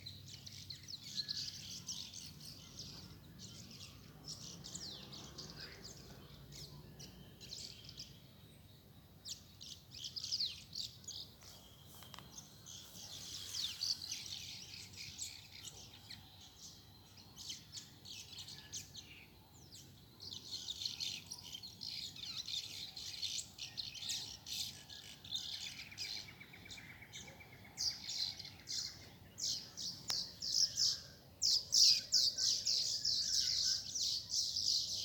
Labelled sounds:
Fairy Martin (Petrochelidon ariel)
- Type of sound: song
- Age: adult
- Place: Aspley, Brisbane City, Queensland, Australia
- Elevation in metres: 30
- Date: 2019-12-14 05:19